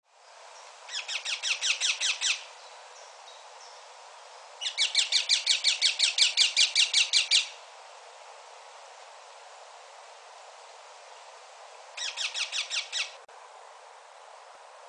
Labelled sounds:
Rose-ringed Parakeet (Psittacula krameri)
- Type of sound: call
- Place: Hoekenburg, Voorburg, ZH, Netherlands
- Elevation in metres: 1
- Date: 2010-06-26 14:00
- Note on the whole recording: Lonely bird in tree. A not often heard type of call/song. Recorded with Sony Cybershot DSC-S600